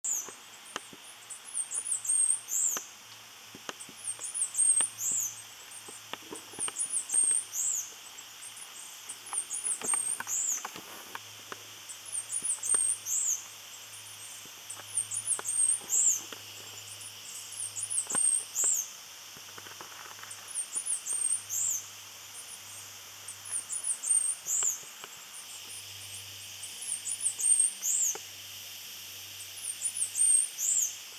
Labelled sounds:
Black-headed Brushfinch (Arremon atricapillus)
- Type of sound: call
- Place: Libano, Tolima, Colombia
- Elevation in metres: 1700
- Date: 2014-08-01 09:30